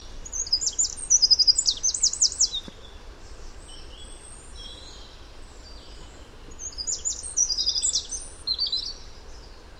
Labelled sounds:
Eurasian Wren (Troglodytes troglodytes)
- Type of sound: song
- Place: Valle du gesvres entre pont de forges et Pont de la Verriere, La Chapelle-sur-Erdre, Loire-Atlantique, Pays de la Loire, France
- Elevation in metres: 10
- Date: 2016-01-10 10:00